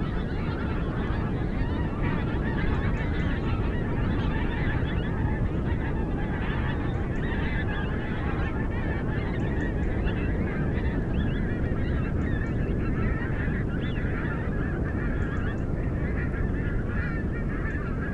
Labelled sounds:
Pink-footed Goose (Anser brachyrhynchus)